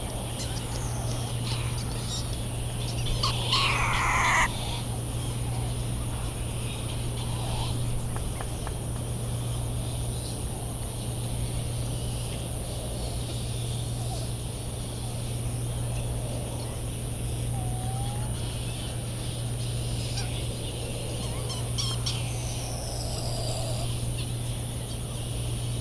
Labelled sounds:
Bonin Petrel (Pterodroma hypoleuca)